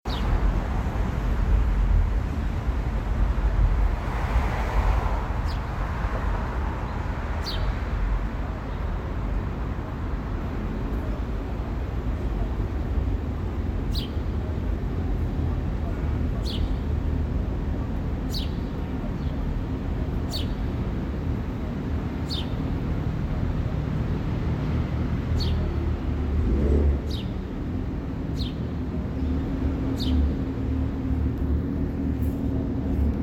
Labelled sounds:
House Sparrow (Passer domesticus)
- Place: New York, New York County, New York, United States
- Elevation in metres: 10
- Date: 2020-10-01 07:00